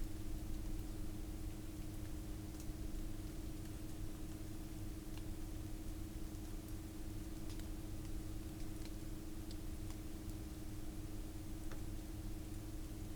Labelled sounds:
Tawny Owl (Strix aluco)
- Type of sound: call